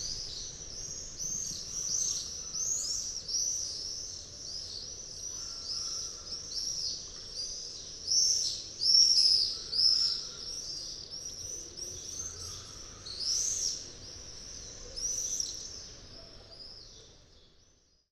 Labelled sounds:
Common Swift (Apus apus)